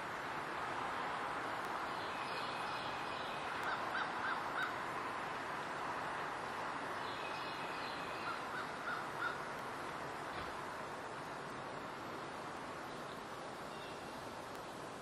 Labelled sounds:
American Crow (Corvus brachyrhynchos)
- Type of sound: call